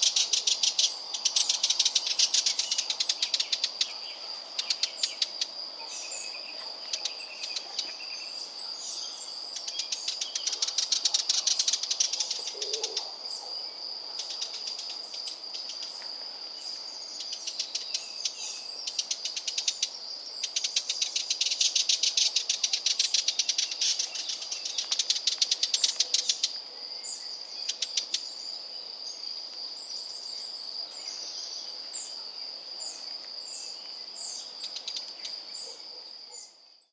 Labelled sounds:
Sardinian Warbler (Curruca melanocephala)
- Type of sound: alarm call